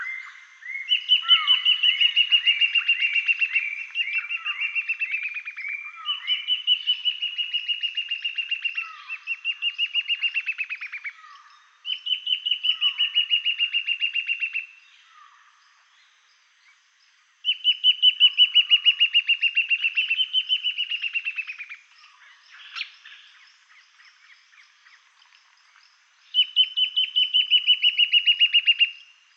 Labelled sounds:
Black-tailed Antbird (Myrmoborus melanurus)
- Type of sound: song
- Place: R’o Yanayacu area near Muyuna lodge, Loreto, Peru
- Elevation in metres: 90
- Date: 2015-05-26 08:00